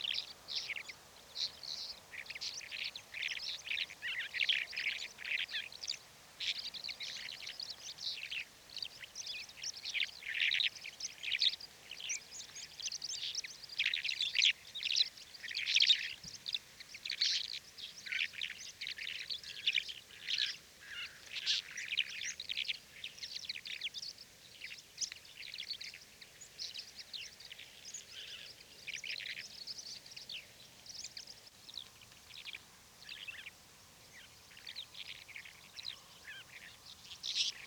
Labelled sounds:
Calandra Lark (Melanocorypha calandra)